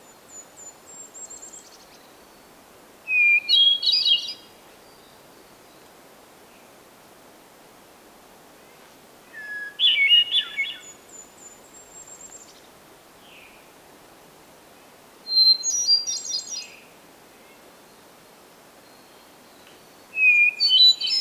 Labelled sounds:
Hermit Thrush (Catharus guttatus)
- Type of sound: song